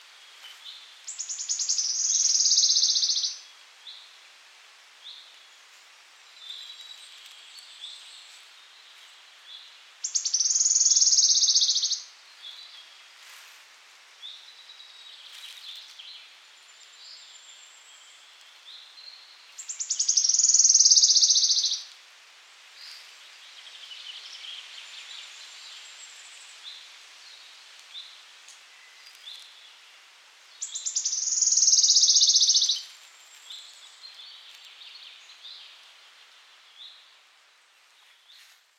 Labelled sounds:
Wood Warbler (Phylloscopus sibilatrix)
- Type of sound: song